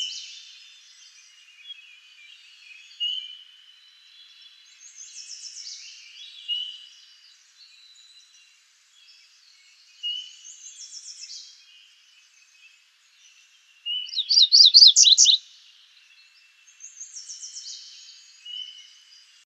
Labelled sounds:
Swainson's Thrush (Catharus ustulatus)
- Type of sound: call